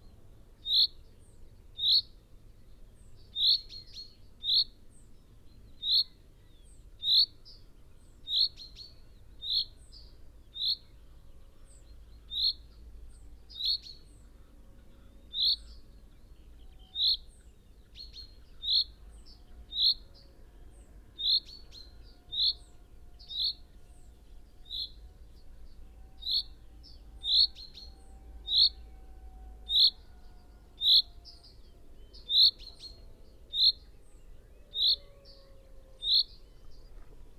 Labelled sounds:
Common Chaffinch (Fringilla coelebs)
- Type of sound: call